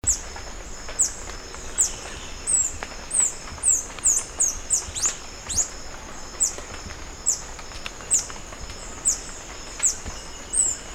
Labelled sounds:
Tapajos Hermit (Phaethornis aethopygus)
- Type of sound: song
- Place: Trairão, Para, Brazil
- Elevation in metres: 100
- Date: 2013-10-01 08:00